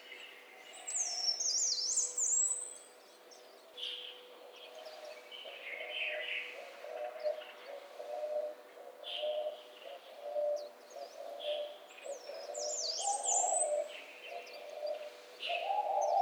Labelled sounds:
Yellow-browed Warbler (Phylloscopus inornatus)